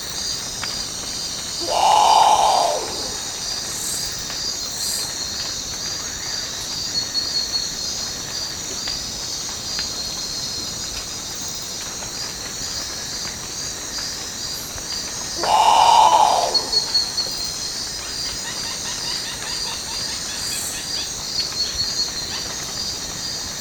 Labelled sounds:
Great Potoo (Nyctibius grandis)
- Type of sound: song